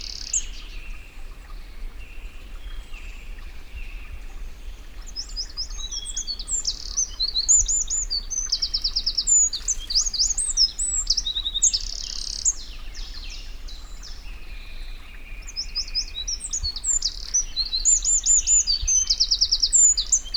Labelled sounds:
Eurasian Wren (Troglodytes troglodytes)
- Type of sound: song